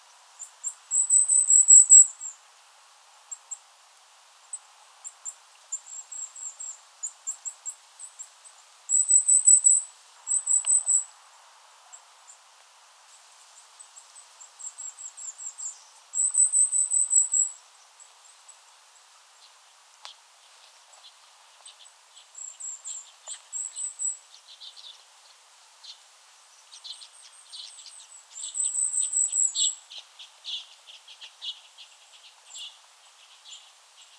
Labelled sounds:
Goldcrest (Regulus regulus)
- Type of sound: alarm call, call, song
- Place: Eastern Region, Iceland
- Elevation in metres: 130
- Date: 2018-08-05 06:00